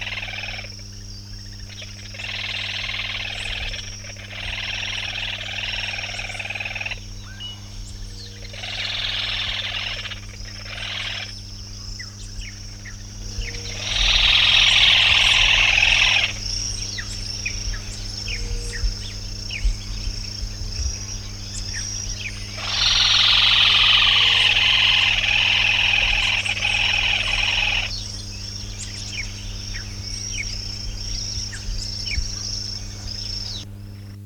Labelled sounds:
White-throated Crake (Laterallus albigularis)
- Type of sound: song